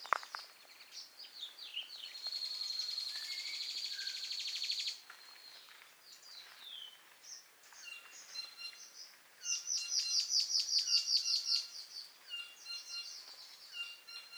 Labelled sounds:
Whitehead (Mohoua albicilla)